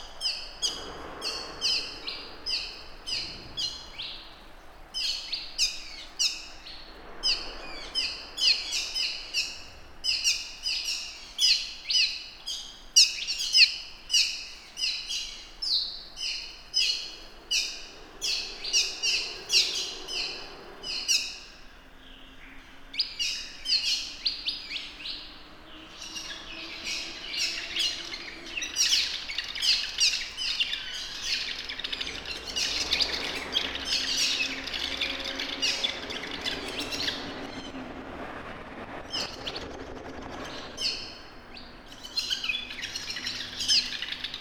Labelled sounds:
Cave Swallow (Petrochelidon fulva)